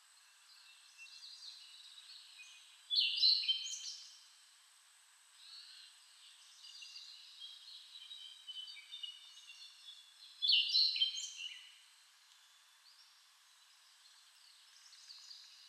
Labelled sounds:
Orange-billed Nightingale-Thrush (Catharus aurantiirostris)
- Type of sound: song